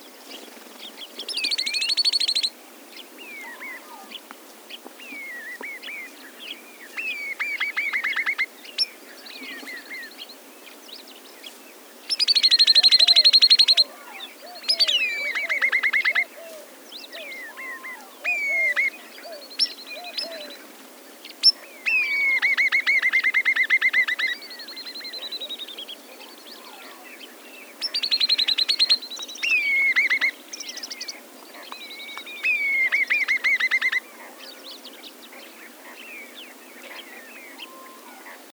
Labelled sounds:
Common Babbler (Argya caudata)